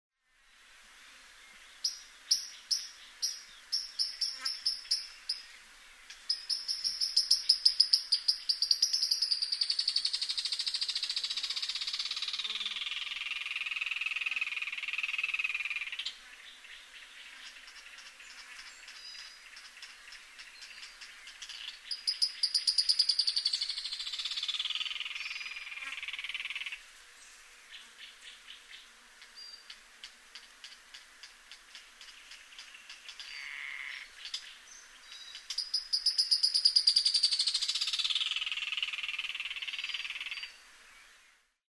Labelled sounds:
Blue Malkoha (Ceuthmochares aereus)
- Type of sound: song
- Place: Murchison falls National Park, Uganda
- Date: 2022-06-16 16:00